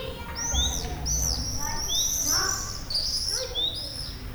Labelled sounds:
Common Swift (Apus apus)
- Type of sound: song
- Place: Brenzone (near Brenzone sul Garda), Provincia di Verona, Veneto, Italy
- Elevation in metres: 160
- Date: 2020-06-26 21:30